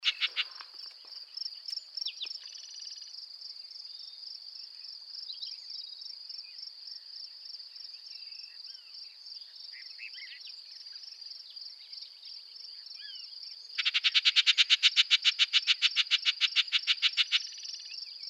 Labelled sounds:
Bullock's Oriole (Icterus bullockii)
- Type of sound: call, dawn song
- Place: Portal, Arizona, United States
- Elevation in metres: 1400
- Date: 2014-07-21 04:47
- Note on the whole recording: From the start of the dawn song except one rattle, and it is just rattles for 2:40; divided recording, this being the first part; near the end, at about 19:10 minutes [so in second part], there was a vigorous chase by this adult male (the one I have recorded often) of a bird that was not an adult male that went off into the distance, bringing song to an end for a while, plus the House Finches are taking over the acoustic environment; the singing bird made at least 11 major changes of clumps, plus additional within-clump moves, the bird singing the entire time from short mesquites (under 2m) outside of the riparian